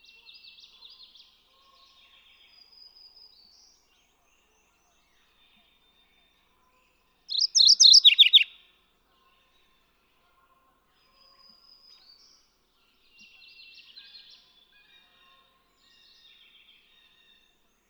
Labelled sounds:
Mourning Warbler (Geothlypis philadelphia)
- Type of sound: song